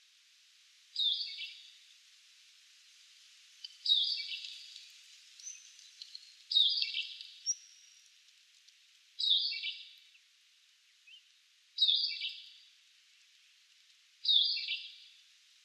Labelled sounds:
Sulphur-bellied Flycatcher (Myiodynastes luteiventris)
- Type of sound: dawn song